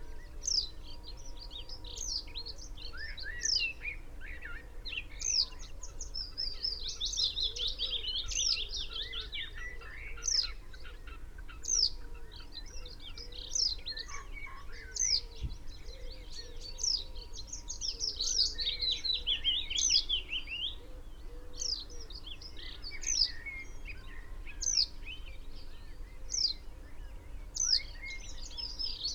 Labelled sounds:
Western Yellow Wagtail (Motacilla flava)